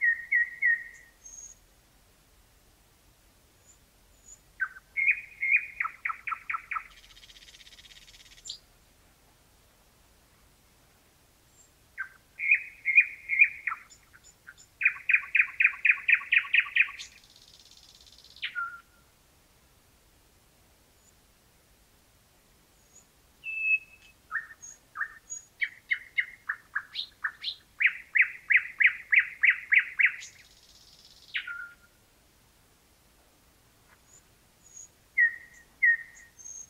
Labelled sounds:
Thrush Nightingale (Luscinia luscinia)
- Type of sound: song